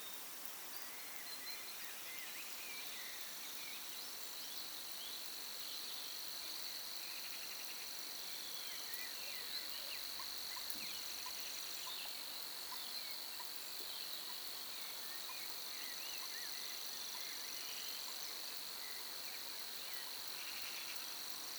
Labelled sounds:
Savi's Warbler (Locustella luscinioides)